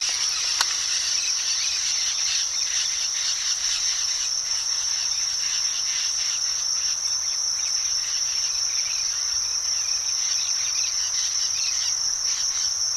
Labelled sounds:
Plain Parakeet (Brotogeris tirica)
- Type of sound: flight call
- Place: Urussanga, Santa Catarina, Brazil
- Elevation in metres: 160
- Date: 2015-05-17 09:30